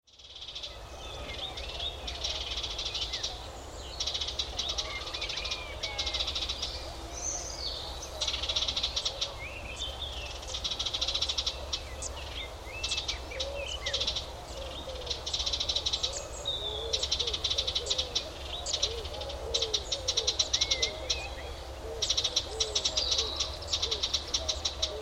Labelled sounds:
Melodious Warbler (Hippolais polyglotta)
- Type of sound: alarm call, call
- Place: Lagoa e arredores de Bodeira, San Vicente, O Grove, Galicia, Spain
- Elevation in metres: 0
- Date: 2022-06-13 19:30